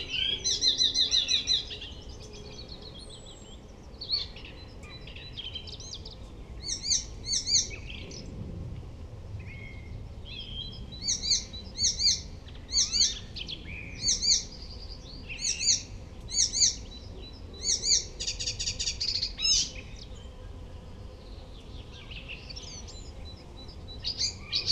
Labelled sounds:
Icterine Warbler (Hippolais icterina)
- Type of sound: song